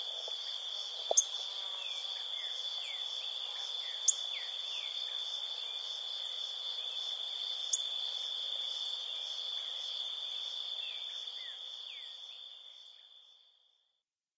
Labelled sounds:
Grey Pileated Finch (Coryphospingus pileatus)
- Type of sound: call
- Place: Serra do Cipo, Minas Gerais, Brazil
- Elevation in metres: 950
- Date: 2016-09-28 09:00